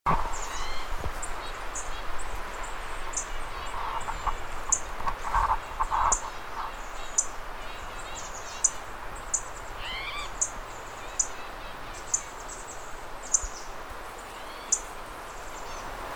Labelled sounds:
Orange-crowned Warbler (Leiothlypis celata)
- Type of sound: call
- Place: Rocky Point Bird Observatory, Metchosin, Vancouver Island, BC, Canada
- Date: 2012-08-08 11:03